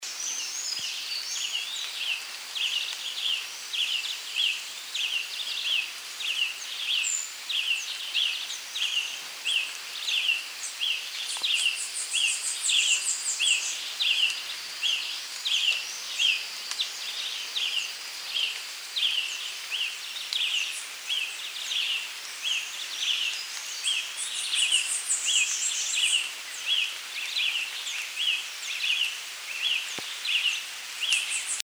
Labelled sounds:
Brazilian Tanager (Ramphocelus bresilia)
- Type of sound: dawn song
- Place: Ubatuba, SP. Praia Vermelha do Sul, Brazil
- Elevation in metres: 10
- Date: 1998-01-05 06:10
- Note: garden in well-wooded condominium